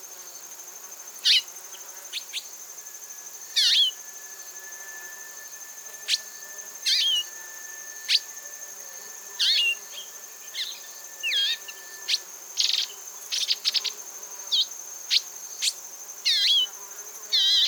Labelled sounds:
White-bellied Seedeater (Sporophila leucoptera)
- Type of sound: call, song
- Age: adult
- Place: Parque Nacional de Ilha Grande, São Jorge do Patrocínio, Paraná., Brazil
- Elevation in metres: 380
- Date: 2021-11-01 07:30
- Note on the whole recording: Registro captado por gravador autômato